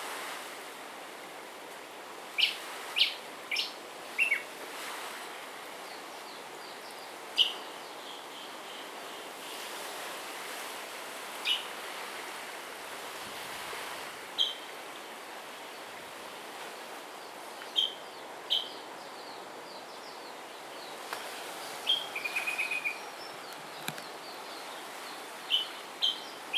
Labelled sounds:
Grey-eared Honeyeater (Lichmera incana)
- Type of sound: song